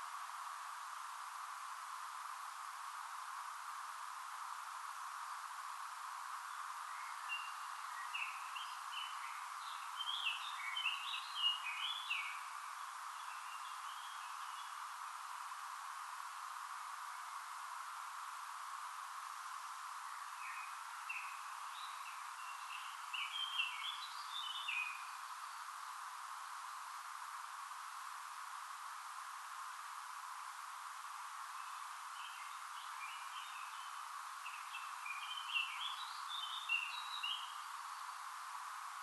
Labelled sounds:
Eurasian Blackcap (Sylvia atricapilla)
- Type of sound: song